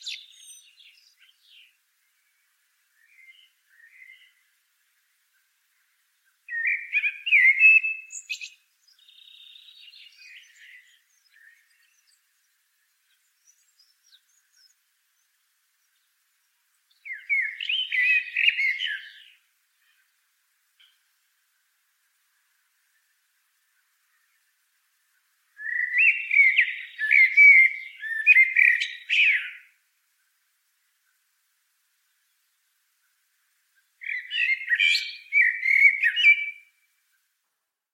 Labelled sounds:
Common Blackbird (Turdus merula)
- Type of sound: song